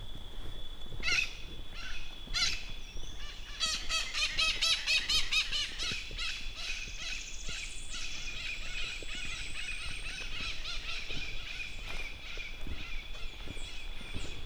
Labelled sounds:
Mitred Parakeet (Psittacara mitratus)
- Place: Santa Rufina, La Caldera, Salta, Argentina
- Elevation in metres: 1500
- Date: 2022-12-23 09:00